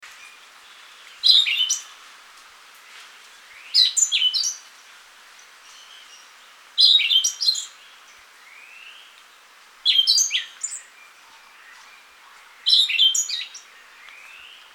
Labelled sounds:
Orange-billed Nightingale-Thrush (Catharus aurantiirostris)
- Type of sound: song
- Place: La Bajada, San Blas, Nayarit, Mexico
- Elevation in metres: 280
- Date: 2015-04-08 10:00